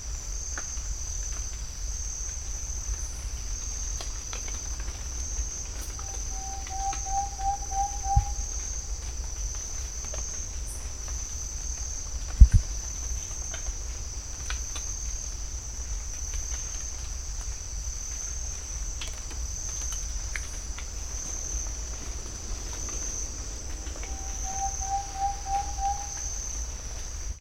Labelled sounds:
Thrush-like Antpitta (Myrmothera campanisona)
- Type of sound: song